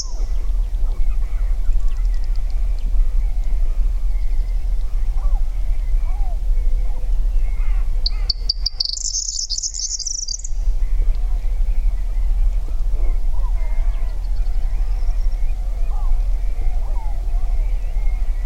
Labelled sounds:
Corn Bunting (Emberiza calandra)
- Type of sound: song